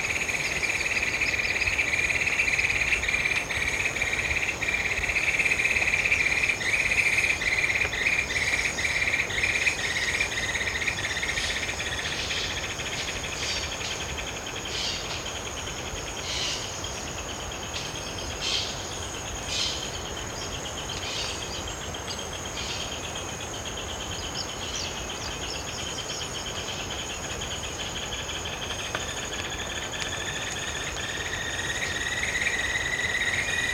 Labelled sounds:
Plain-brown Woodcreeper (Dendrocincla fuliginosa)
- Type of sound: rattle